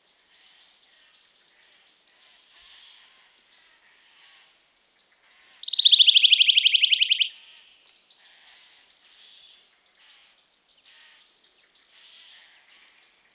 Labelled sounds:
Western Rock Nuthatch (Sitta neumayer)
- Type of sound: song